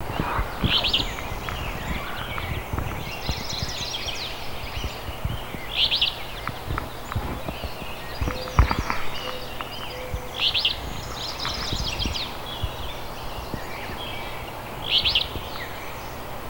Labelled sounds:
Alder Flycatcher (Empidonax alnorum)
- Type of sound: song
- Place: United States Michigan, Port Huron SGA, United States
- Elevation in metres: 210
- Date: 2007-05-20